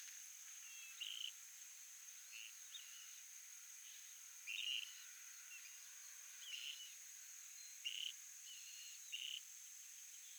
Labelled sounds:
Clark's Grebe (Aechmophorus clarkii)
- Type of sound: call
- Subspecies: clarkii
- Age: adult
- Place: Tláhuac (near Ciudad de México), Ciudad de México, Mexico
- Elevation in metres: 2200
- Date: 2020-07-14 07:30